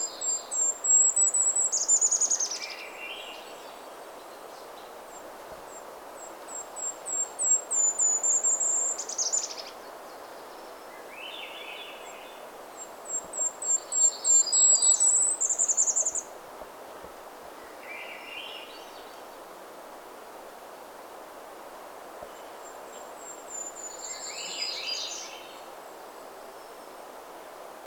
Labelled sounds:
Golden-crowned Kinglet (Regulus satrapa)
- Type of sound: song